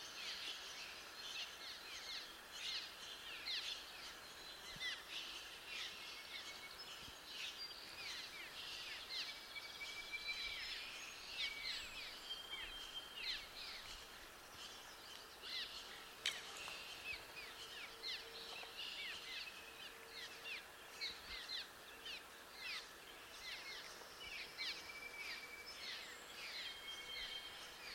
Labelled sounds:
American Cliff Swallow (Petrochelidon pyrrhonota)